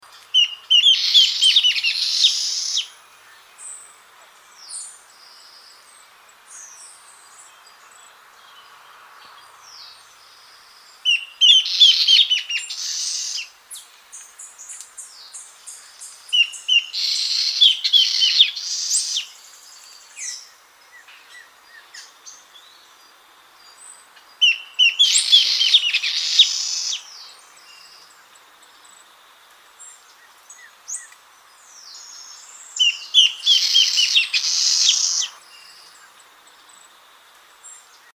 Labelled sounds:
Klages's Antbird (Drymophila klagesi)
- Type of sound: song
- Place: Henri Pittier NP, Aragua, Venezuela
- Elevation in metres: 1100
- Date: 2009-03-04